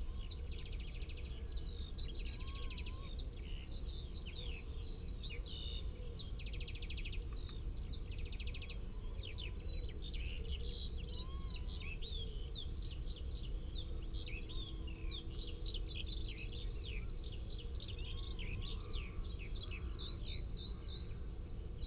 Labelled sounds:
Eurasian Skylark (Alauda arvensis)
- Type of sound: song